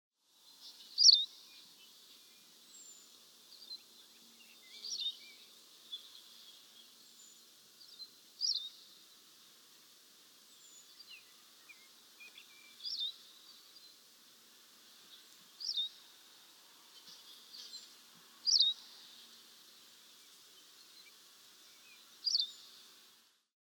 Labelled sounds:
Berthelot's Pipit (Anthus berthelotii)
- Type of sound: song
- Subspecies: berthelotii
- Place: Paul do Serra, Madeira, Portugal
- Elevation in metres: 1400
- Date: 2017-06-04 12:30